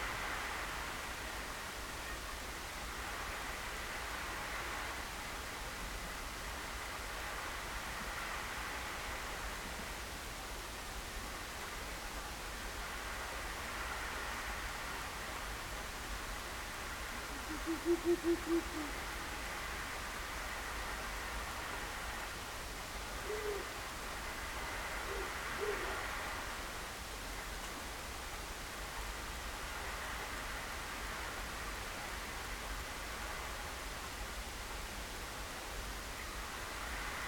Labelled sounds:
Ural Owl (Strix uralensis)
- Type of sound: song